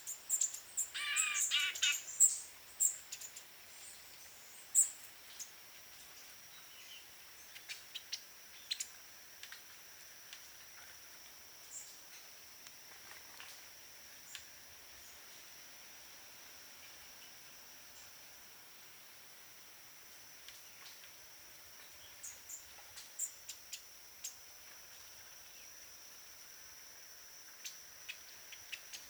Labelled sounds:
Black-and-white Warbler (Mniotilta varia)
- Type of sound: call